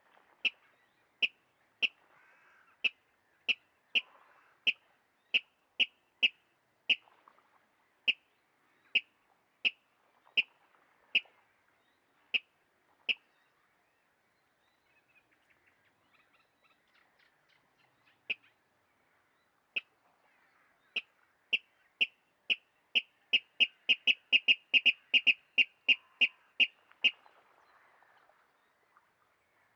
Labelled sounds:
Water Rail (Rallus aquaticus)
- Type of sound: song